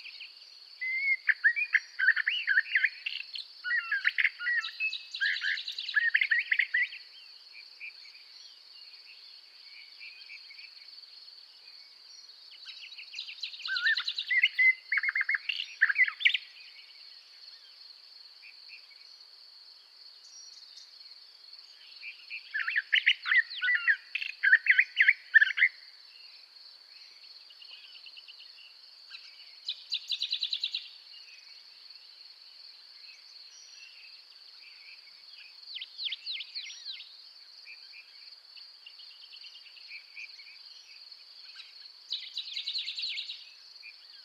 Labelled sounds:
Curve-billed Thrasher (Toxostoma curvirostre)
- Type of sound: song